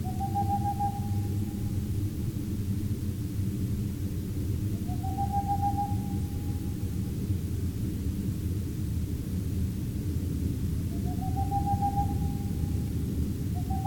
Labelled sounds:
Boreal Owl (Aegolius funereus)
- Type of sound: song